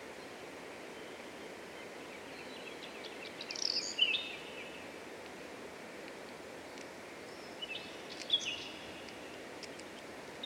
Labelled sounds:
Whinchat (Saxicola rubetra)
- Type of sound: song